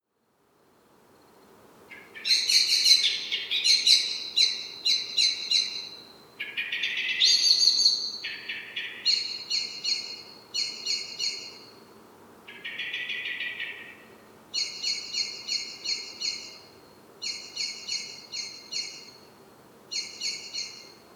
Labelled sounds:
Common Blackbird (Turdus merula)
- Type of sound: alarm call, nocturnal flight call
- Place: Santa Maria, Mato Santo Espírito(near Tavira), Tavira, Faro, Portugal
- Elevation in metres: 30
- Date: 2020-04-04 04:23